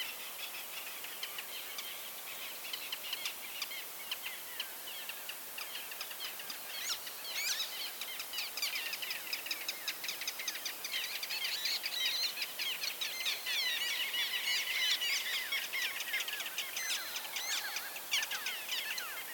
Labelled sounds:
Little Gull (Hydrocoloeus minutus)